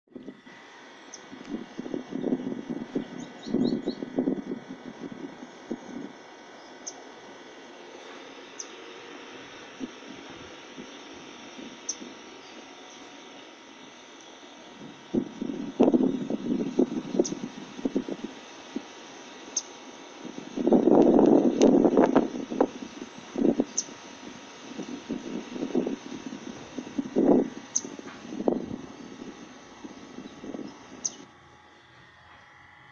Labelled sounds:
Yellow-throated Warbler (Setophaga dominica)
- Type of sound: song, auto, viento
- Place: La Vela De Coro, Colina, Falcón, Venezuela
- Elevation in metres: 05
- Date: 2020-01-12 10:43